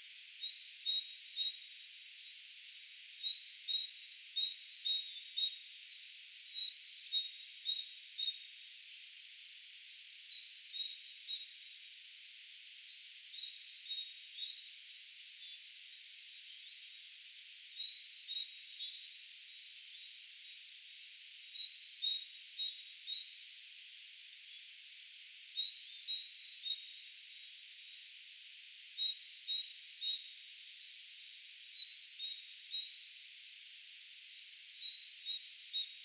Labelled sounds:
Great Tit (Parus major)
- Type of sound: song